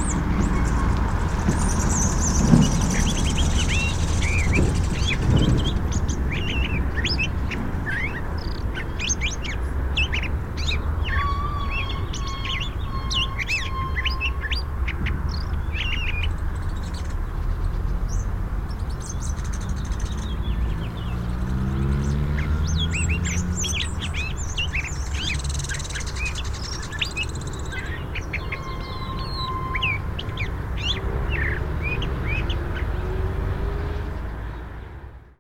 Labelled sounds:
Curve-billed Thrasher (Toxostoma curvirostre)
- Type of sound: song